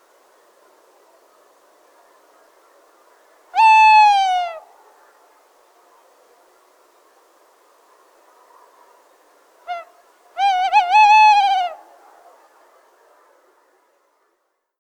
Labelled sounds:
Tawny Owl (Strix aluco)
- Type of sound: song